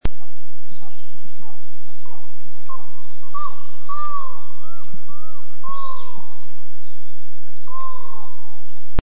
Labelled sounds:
Collared Forest Falcon (Micrastur semitorquatus)
- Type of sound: song
- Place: San Blas, Mexico